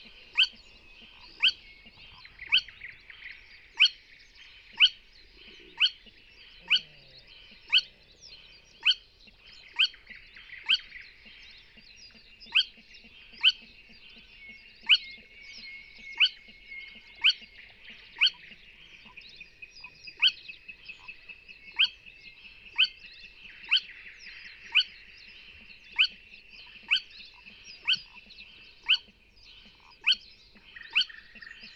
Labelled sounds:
Spotted Crake (Porzana porzana)
- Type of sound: song
- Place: F.d. Hässlinge sjö, Trögden, Uppland, Sweden
- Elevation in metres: 20
- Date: 2023-05-15 02:47
- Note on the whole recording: SNR 52dB(ISO/ITU) Obs på Artportalen